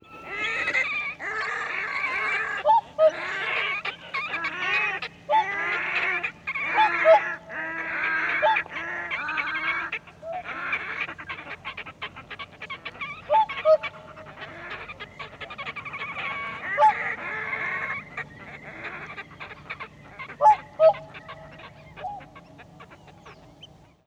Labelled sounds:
Red-necked Grebe (Podiceps grisegena)
- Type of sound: song
- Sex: female, male
- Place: Avan, Tavelsjö, Västerbottens län, Sweden
- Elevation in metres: 100
- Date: 2019-05-16 18:00